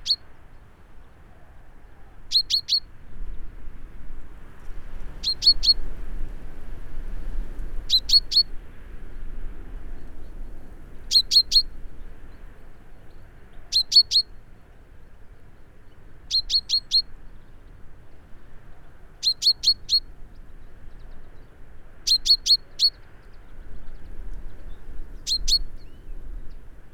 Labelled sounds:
Common Chaffinch (Fringilla coelebs)
- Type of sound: call